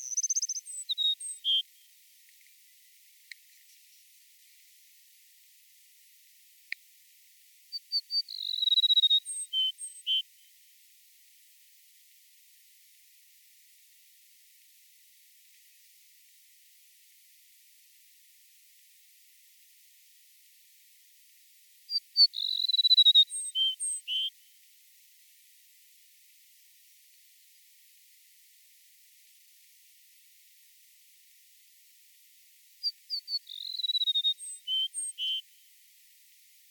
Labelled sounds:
Cassin's Sparrow (Peucaea cassinii)
- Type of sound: song